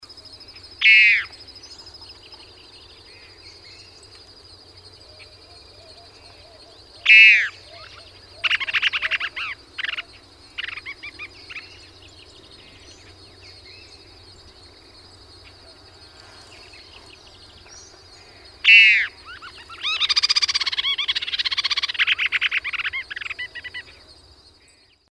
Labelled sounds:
Suiriri Flycatcher (Suiriri suiriri)
- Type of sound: call, song in duet
- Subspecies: suiriri
- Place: Barra do Quaraí, Brazil
- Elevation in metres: 50
- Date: 2004-08-28 10:18
- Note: Fazenda Santo Angelo. Espinilho parkland